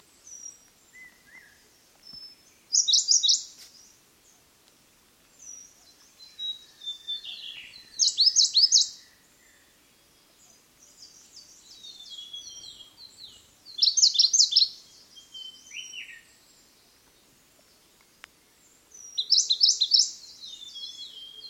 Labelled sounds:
Green-crowned Warbler (Phylloscopus burkii)
- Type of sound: song
- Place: Ilam, Eastern Region, Nepal
- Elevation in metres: 2300
- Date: 2017-04-20 6:45